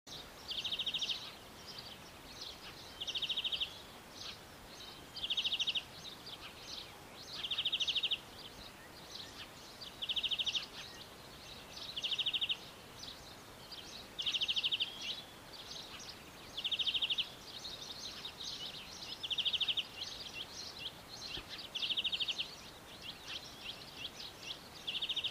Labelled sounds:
European Greenfinch (Chloris chloris)
- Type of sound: song
- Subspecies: aurantiiventris
- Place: cerca del pantano de la minilla, sevilla, andalucía, Spain
- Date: 2015-05-21